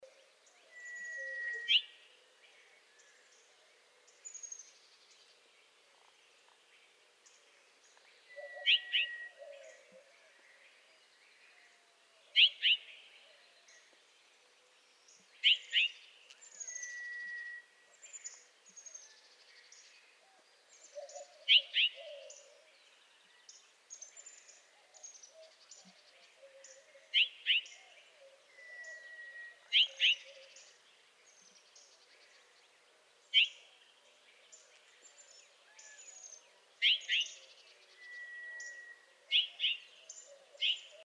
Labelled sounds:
Montezuma Quail (Cyrtonyx montezumae)
- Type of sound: call
- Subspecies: mearnsi
- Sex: male
- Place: Portal, Arizona, United States
- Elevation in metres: 1400
- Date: 2015-06-25 05:13
- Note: Individual No 1 recorded today